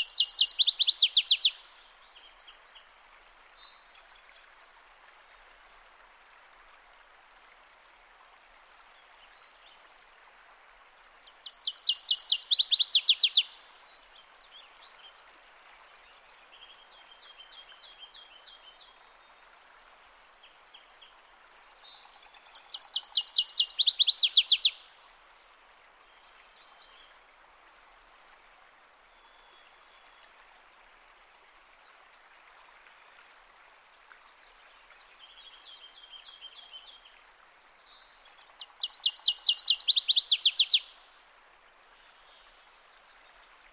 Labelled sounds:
Northern Waterthrush (Parkesia noveboracensis)
- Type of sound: song